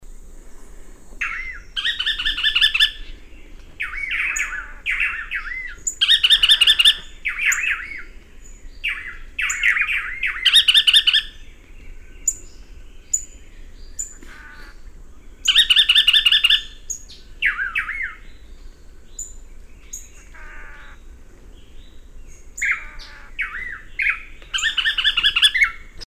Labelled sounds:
White-eyed Foliage-gleaner (Automolus leucophthalmus)
- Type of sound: song
- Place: Intervales State Park. Carmo road, Brazil
- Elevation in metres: 900
- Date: 2007-12-15 11:30